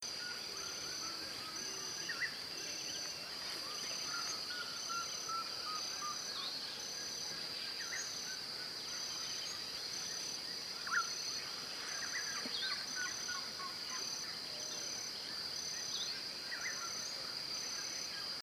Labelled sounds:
Red-legged Seriema (Cariama cristata)
- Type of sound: song
- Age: adult
- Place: Condomínio Mansões do Araguaia - Nova Crixás, Goiás, Brazil
- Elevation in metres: 240
- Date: 2023-10-14 5:53
- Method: in the hand